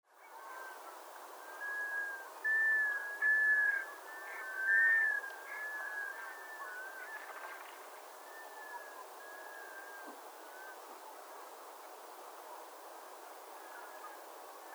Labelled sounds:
Black Scoter (Melanitta americana)
- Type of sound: call
- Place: Les Escoumins, La Haute-Côte-Nord, Québec, Canada
- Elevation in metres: 0
- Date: 2015-05-16 06:52
- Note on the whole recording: One small group of 8 individuals (mostly males). See XC289927. Habitat: rocky coastline, mud flats